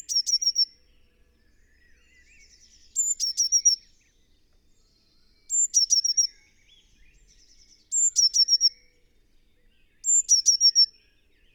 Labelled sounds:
Eurasian Blue Tit (Cyanistes caeruleus)
- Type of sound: song